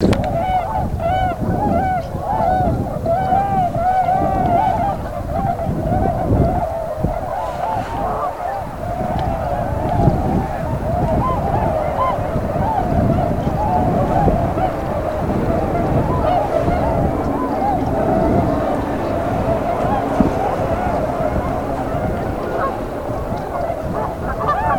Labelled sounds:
Tundra Swan (Cygnus columbianus)
- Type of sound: call
- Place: Michigan, Pte. Mouillee SGA, United States
- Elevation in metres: 175
- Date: 2007-03-06
- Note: Flock of 200+